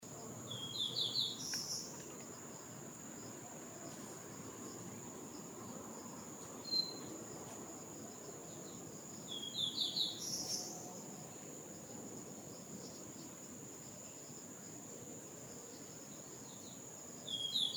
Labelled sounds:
Blue-and-white Flycatcher (Cyanoptila cyanomelana)
- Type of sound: song
- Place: zhejiang, China
- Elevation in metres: 1
- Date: 2023-09-26 14:00